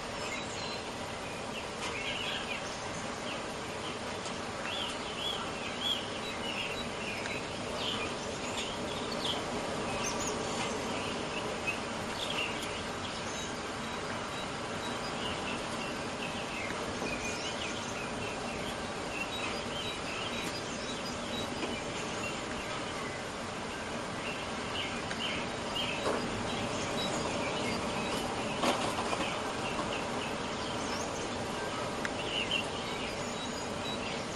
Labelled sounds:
Song Thrush (Turdus philomelos)
- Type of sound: song